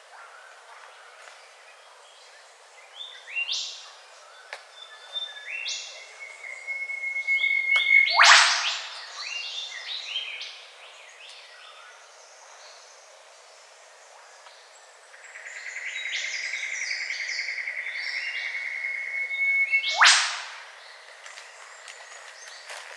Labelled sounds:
Eastern Whipbird (Psophodes olivaceus)